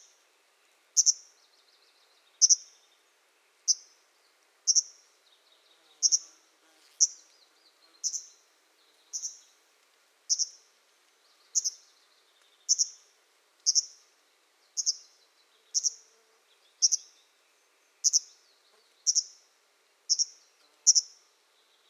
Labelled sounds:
Arctic Warbler (Phylloscopus borealis)
- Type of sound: call